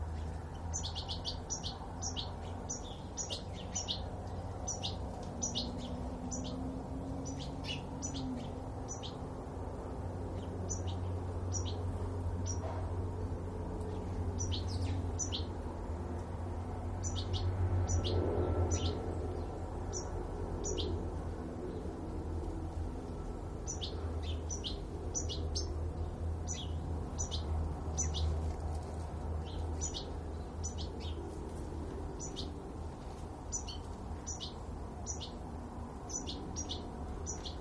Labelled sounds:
European Goldfinch (Carduelis carduelis)
- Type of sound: call, flight call
- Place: Region Hannover (near Uetze), Niedersachsen, Germany
- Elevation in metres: 60
- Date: 2021-09-15 07:54